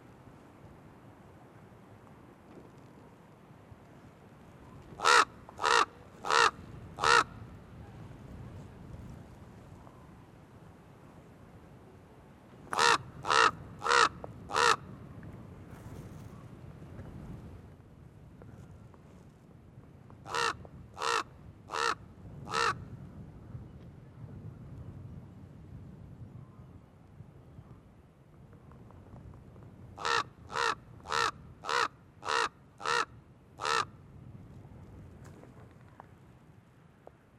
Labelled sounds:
Northern Raven (Corvus corax)
- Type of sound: call